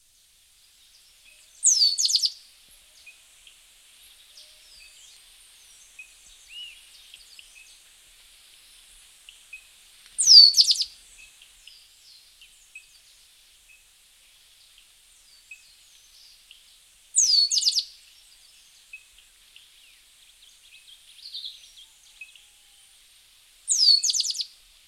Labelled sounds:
Bolivian Brushfinch (Atlapetes rufinucha)
- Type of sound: song
- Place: Siberia near Comarapa, Santa Cruz 2400 -, Bolivia
- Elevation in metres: 2700
- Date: 1994-12-28 06:00